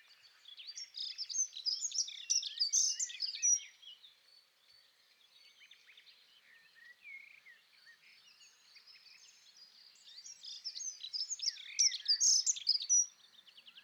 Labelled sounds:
Dunnock (Prunella modularis)
- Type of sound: song